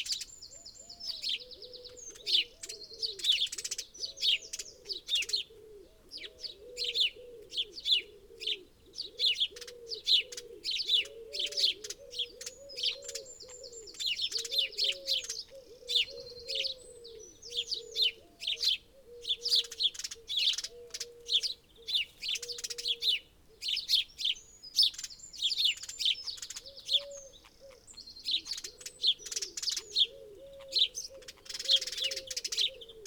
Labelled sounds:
House Sparrow (Passer domesticus)
- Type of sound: call